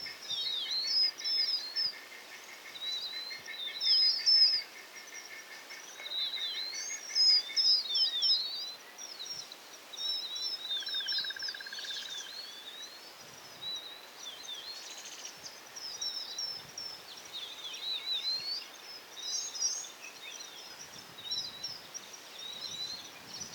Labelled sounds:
Black-faced Waxbill (Brunhilda erythronotos)